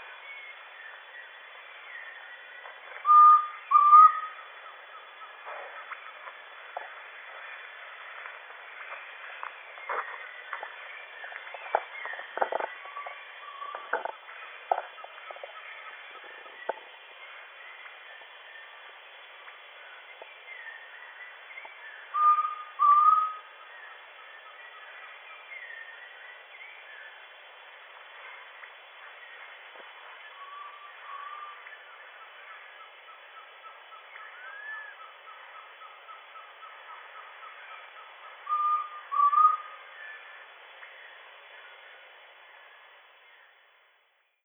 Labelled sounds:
White-throated Antpitta (Grallaria albigula)
- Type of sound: song